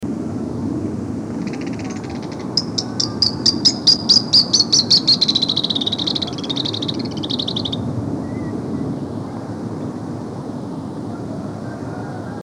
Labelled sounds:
Pale-tailed Canastero (Asthenes huancavelicae)
- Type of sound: song
- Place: Pueblo Libre, Yungay, Ancash, Peru
- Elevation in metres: 2210
- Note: Undescribed form from Ancash - response to playback